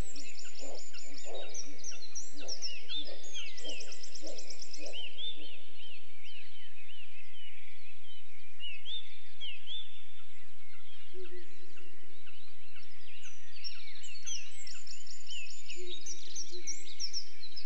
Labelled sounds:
Ural Owl (Strix uralensis)